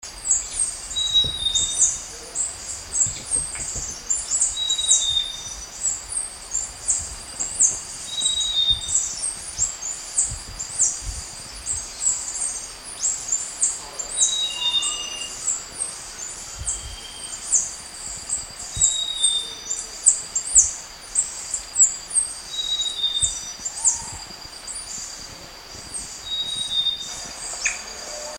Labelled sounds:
Sierra Nevada Brushfinch (Arremon basilicus)
- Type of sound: song
- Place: El Dorado Lodge, Santa Marta, Magdalena, Colombia
- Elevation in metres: 1900
- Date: 2013-09-11 06:30